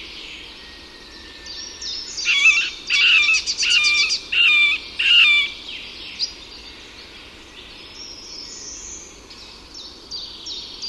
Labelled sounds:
Middle Spotted Woodpecker (Dendrocoptes medius)